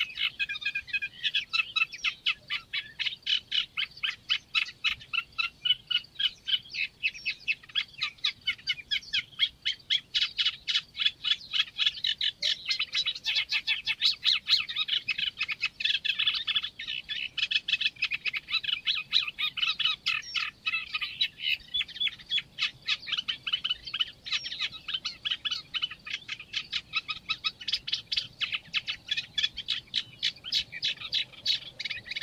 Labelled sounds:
Eurasian Reed Warbler (Acrocephalus scirpaceus)
- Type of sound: song